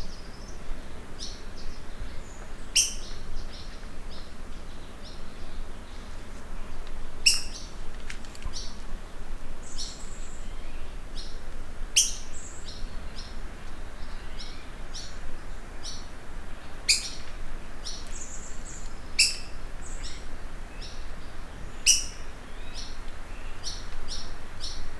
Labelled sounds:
Black-headed Grosbeak (Pheucticus melanocephalus)
- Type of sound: call